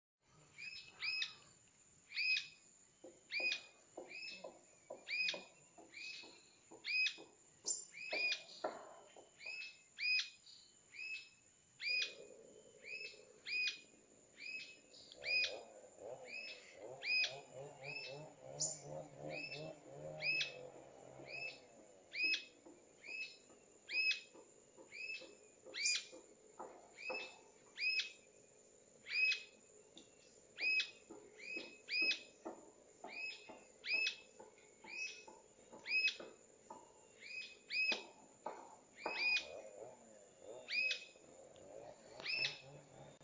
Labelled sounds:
Bluish-fronted Jacamar (Galbula cyanescens)
- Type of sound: song
- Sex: female, male
- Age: adult
- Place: Yavari (near Santa Rosa de Yavarí), Mariscal Ramón Castilla, Loreto, Peru
- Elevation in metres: 70
- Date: 2022-09-02 02:00
- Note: Los individuos (hembra y macho), fueron encontrados alimentándose de mariposas muy cerca de la orilla del lago Piraña, en el área de la reserva Gamboa; en la zona selvática de la municipalidad del centro poblado de Santa Rosa